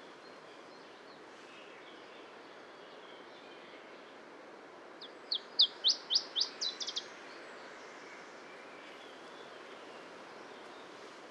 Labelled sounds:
Iberian Chiffchaff (Phylloscopus ibericus)
- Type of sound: song